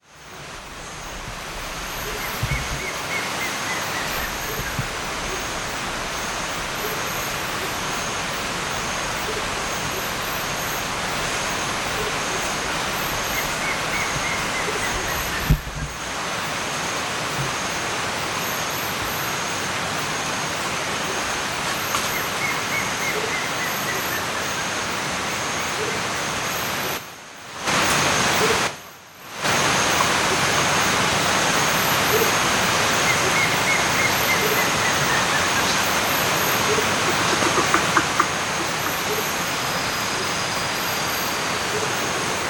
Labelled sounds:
Plain Antvireo (Dysithamnus mentalis)
- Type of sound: song
- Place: Cabaña Kawari, quebrada Piskuyaco. Miraflor (Cauca), Colombia
- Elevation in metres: 700
- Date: 2019-05-04 06:30